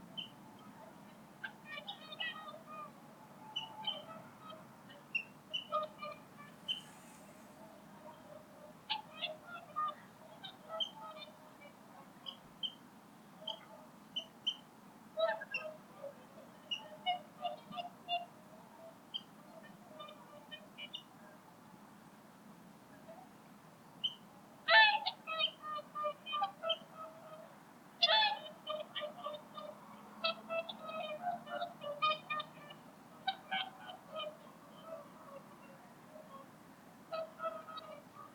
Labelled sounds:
Water Rail (Rallus aquaticus)
- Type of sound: call
- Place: Gmina Dziwnów (near Dziwnów), Powiat kamieński, Zachodniopomorskie, Poland
- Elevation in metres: 0
- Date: 2018-03-08 07:30